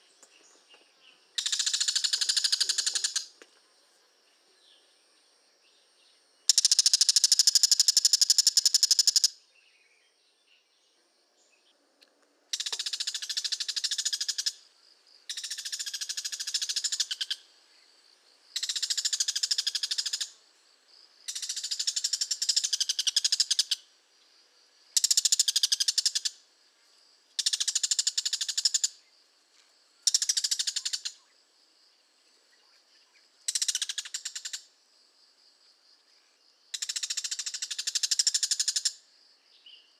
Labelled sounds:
Bull-headed Shrike (Lanius bucephalus)
- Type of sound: call
- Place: Pak Sha O, Sai Kung District, New Territories, Hong Kong, China
- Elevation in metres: 70
- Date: 2019-11-17 11:00
- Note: Village/forest interface. Normalised, 12dB HP 500Hz